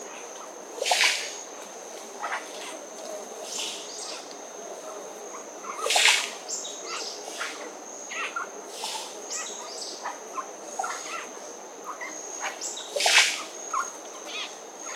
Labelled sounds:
Montezuma Oropendola (Psarocolius montezuma)
- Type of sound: call
- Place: The Lodge at Pico Bonito, El Pino, Atlantida, Honduras
- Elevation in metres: 120
- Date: 2016-12-11 06:30
- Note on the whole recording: Bird perched high in the canopy